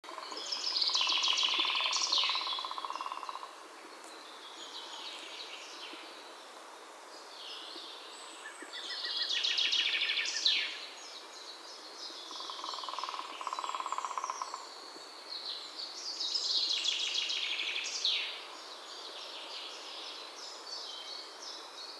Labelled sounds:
European Green Woodpecker (Picus viridis)
- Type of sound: drumming, song
- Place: Rochefort-en-Yvelines, Yvelines, Île-de-France, France
- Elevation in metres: 140
- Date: 2014-04-05 11:30
- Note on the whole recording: A second bird sings at 0:10. Drummer bird sings at the end